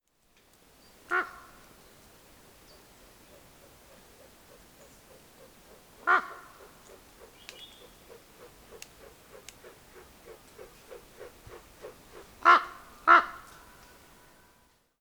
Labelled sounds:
Northern Raven (Corvus corax)
- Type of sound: flight call
- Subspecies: tingitanus
- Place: Djebel Statir, Ghardimaou, Jendouba, Tunisia
- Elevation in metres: 1000
- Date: 2015-11-13 12:40